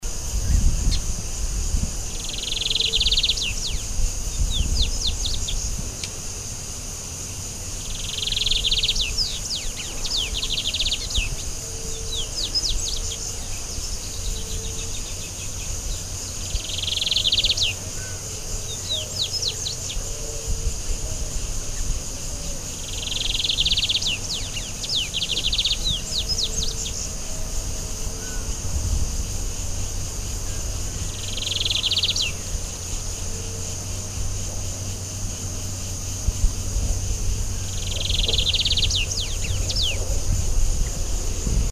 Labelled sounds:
Lined Seedeater (Sporophila lineola)
- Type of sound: song
- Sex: male
- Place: Piracicaba, São Paulo, Brazil
- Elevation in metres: 460
- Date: 2013-02-25 08:30